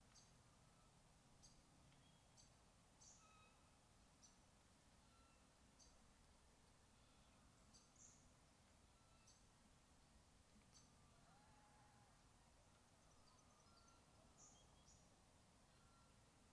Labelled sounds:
Spotted Pardalote (Pardalotus punctatus)
- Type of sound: call
- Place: Victoria Dam (near Canning Mills), Western Australia, Australia
- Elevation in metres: 170
- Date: 2021-05-08 07:30
- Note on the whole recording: Spotted Pardalote(s) calling near the start of the recording, and then once more throughout - a high-pitched 'dee dee.' High-pass filter run in Audacity to remove background noise. A number of birds, perhaps one or two, calling from high in trees nearby. Weather cold (11 degrees Celsius) with no cloud cover